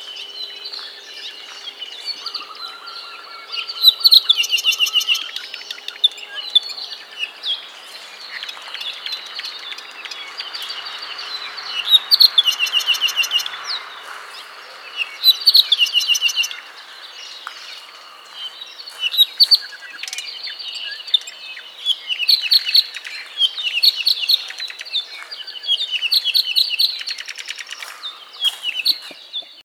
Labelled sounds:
Apapane (Himatione sanguinea)
- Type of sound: song